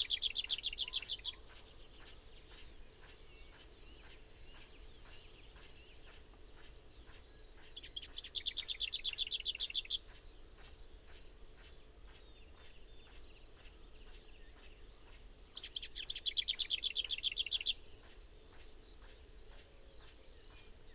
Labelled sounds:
Lesser Whitethroat (Curruca curruca)
- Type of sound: song